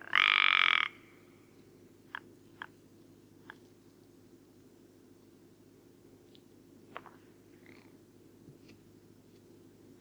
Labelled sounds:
Rock Ptarmigan (Lagopus muta)